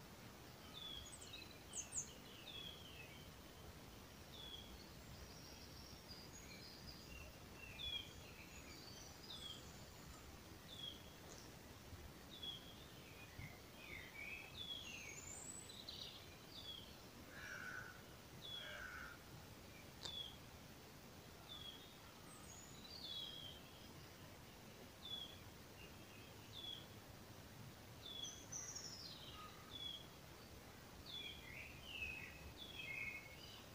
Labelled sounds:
Wood Warbler (Phylloscopus sibilatrix)
- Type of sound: call